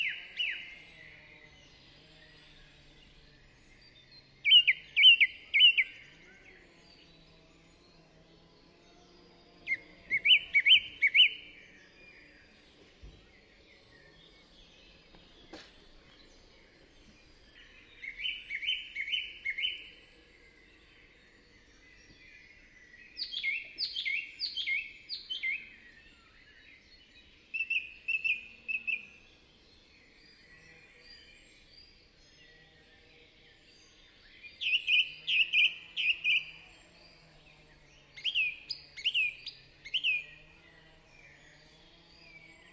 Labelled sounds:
Song Thrush (Turdus philomelos)
- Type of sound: song
- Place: Sarcenas, Isère, Auvergne-Rhône-Alpes, France
- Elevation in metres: 1300
- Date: 2012-04-10 14:22